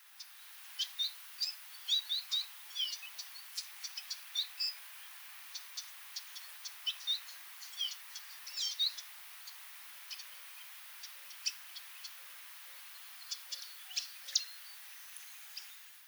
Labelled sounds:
Red-billed Firefinch (Lagonosticta senegala)
- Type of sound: song
- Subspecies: senegala
- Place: Diembéring (fields SW), Oussouye, Casamance, Senegal
- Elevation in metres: 10
- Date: 2017-03-05 08:30